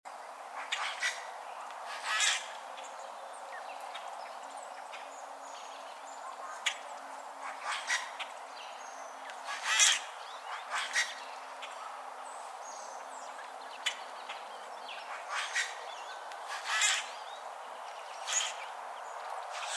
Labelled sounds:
Common Grackle (Quiscalus quiscula)
- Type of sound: song
- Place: Elkins Park, United States
- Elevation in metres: 50
- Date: 2011-03-26 14:10